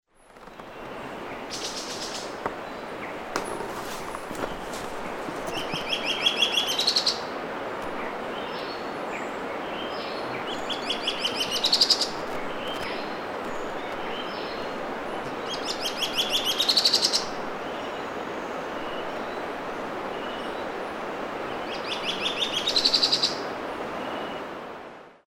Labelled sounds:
Brown-billed Scythebill (Campylorhamphus pusillus)
- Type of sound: song
- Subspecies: pusillus
- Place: Napo: 'Cabañas San Isidro', 1-2 km SW Cosanga, Ecuador
- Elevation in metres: 1800
- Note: Moore et al. 2013: Bird Sounds of Ecuador DVD Agitated pair. Long-tailed Tapaculo